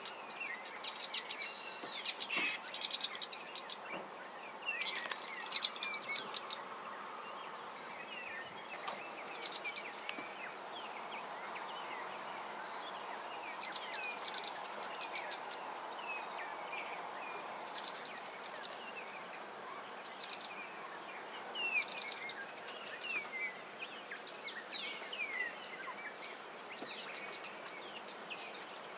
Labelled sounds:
Thick-billed Weaver (Amblyospiza albifrons)
- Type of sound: song